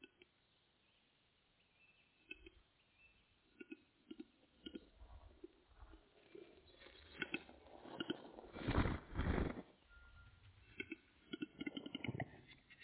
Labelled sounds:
Western Capercaillie (Tetrao urogallus)
- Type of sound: song